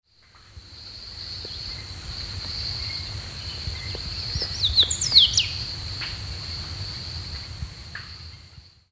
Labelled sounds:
Mangrove Warbler (Setophaga petechia)
- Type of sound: song
- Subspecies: peruviana
- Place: El Oro: Puerto Pitahaya, Ecuador
- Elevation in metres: 0
- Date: 2002-08-02